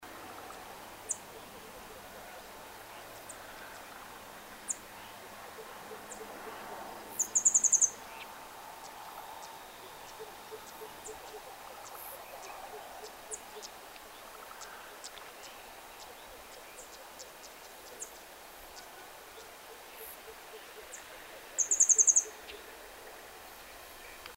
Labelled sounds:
Madagascar Mannikin (Lepidopygia nana)
- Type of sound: call
- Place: Isalo National Park, Isalo, Madagascar
- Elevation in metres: 800
- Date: 2013-11-09 06:00